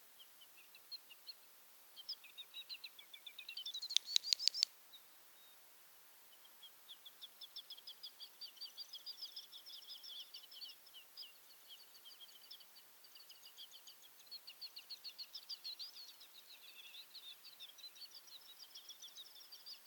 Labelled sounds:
Great Snipe (Gallinago media)
- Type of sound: song